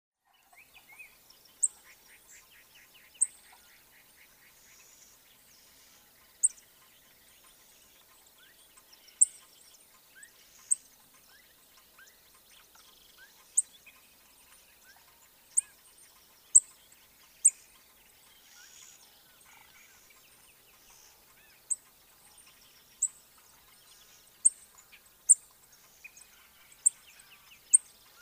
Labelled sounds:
Botteri's Sparrow (Peucaea botterii)
- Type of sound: call
- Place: Gardner Canyon Rd--grasslands, Santa Cruz County, Arizona, United States
- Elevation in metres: 1500
- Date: 2019-08-02 05:54